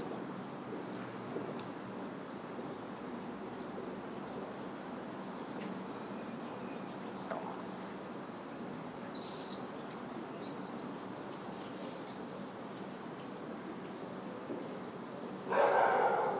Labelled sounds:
Common Swift (Apus apus)
- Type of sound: call